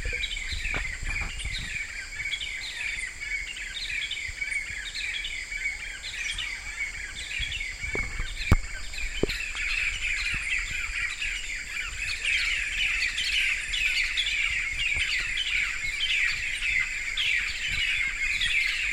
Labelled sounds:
Black Nunbird (Monasa atra)